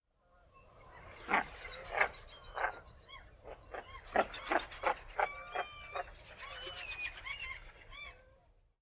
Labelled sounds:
Red-breasted Merganser (Mergus serrator)
- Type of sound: flight call
- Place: Lövöbådan, Västerbottens län, Sweden
- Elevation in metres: 0
- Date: 2019-05-19 04:00